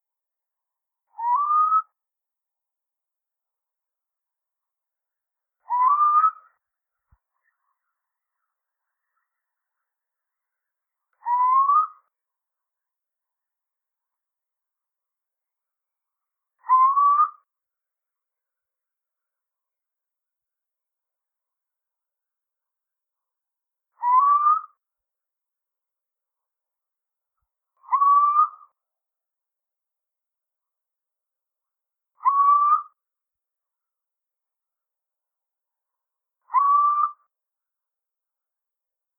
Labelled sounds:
Little Owl (Athene noctua)
- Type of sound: song